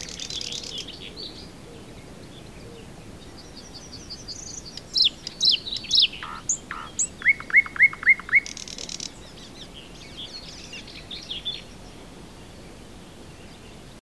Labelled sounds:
Thrush Nightingale (Luscinia luscinia)
- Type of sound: song